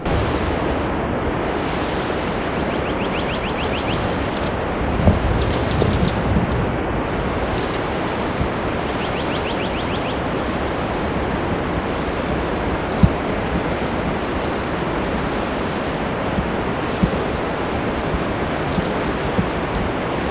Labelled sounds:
Moluccan Flycatcher (Myiagra galeata)
- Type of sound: song
- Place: Kali Batu Putih, Halmahera, Indonesia
- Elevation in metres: 90
- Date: 1997-07-31